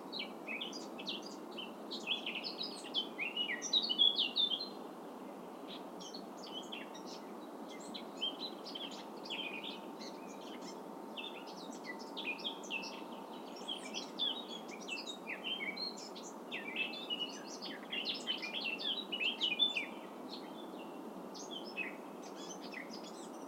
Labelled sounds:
Eurasian Blackcap (Sylvia atricapilla)
- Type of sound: song